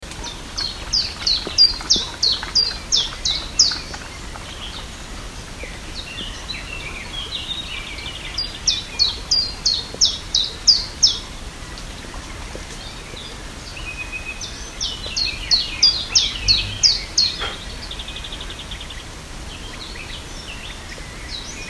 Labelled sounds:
Common Chiffchaff (Phylloscopus collybita)
- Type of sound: song
- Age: adult
- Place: Razëm, Malësi e Madhe, Qarku i Shkodrës, Albania
- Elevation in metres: 1100
- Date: 2023-06-08 05:30
- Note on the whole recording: Audio normalized. Bird was singing near the top of a European beech tree